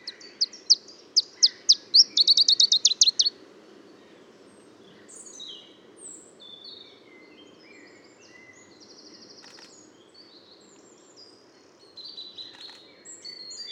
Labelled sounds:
Iberian Chiffchaff (Phylloscopus ibericus)
- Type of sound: song